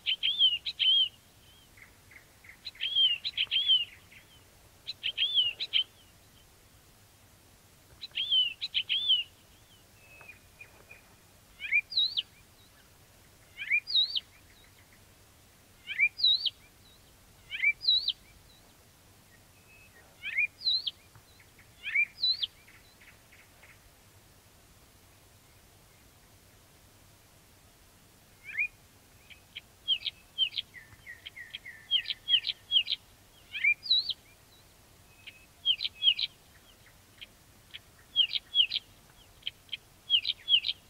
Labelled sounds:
Blyth's Reed Warbler (Acrocephalus dumetorum)